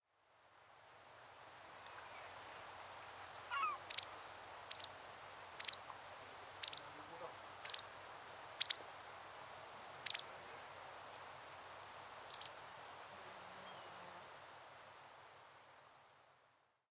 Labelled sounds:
White Wagtail (Motacilla alba)
- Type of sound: flight call
- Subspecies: alba
- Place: Spithami / Spithamn, Lääne-Nigula Parish, Lääne maakond, Estonia
- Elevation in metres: 0
- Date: 2020-08-21 07:00